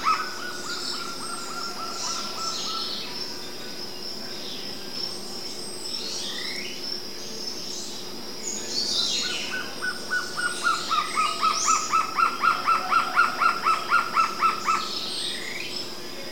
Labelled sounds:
Gartered Trogon (Trogon caligatus)
- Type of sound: song